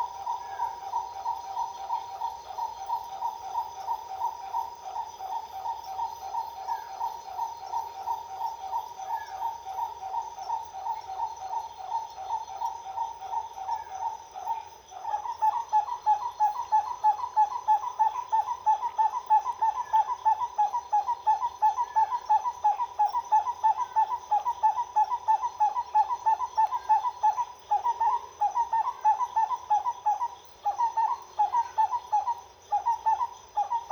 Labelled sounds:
Spot-winged Wood Quail (Odontophorus capueira)